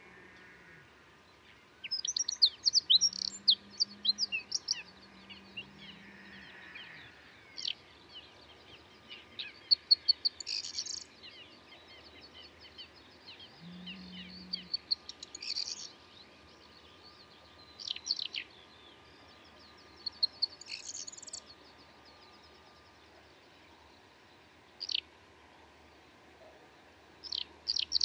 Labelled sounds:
Whinchat (Saxicola rubetra)
- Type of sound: song